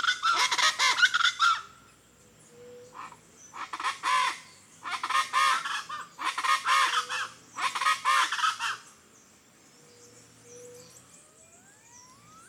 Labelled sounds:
Rufous-vented Chachalaca (Ortalis ruficauda)
- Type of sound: call